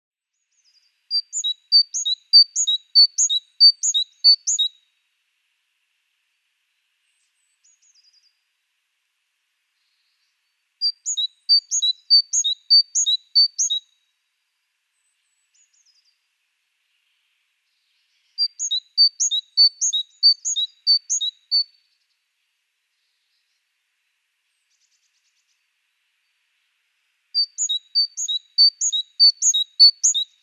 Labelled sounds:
Great Tit (Parus major)
- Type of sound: song
- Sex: male
- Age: adult
- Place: Gmina Lwówek Śląski (near Lwówek Śląski), Powiat lwówecki, Dolnośląskie, Poland
- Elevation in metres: 220
- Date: 2024-02-08 9:00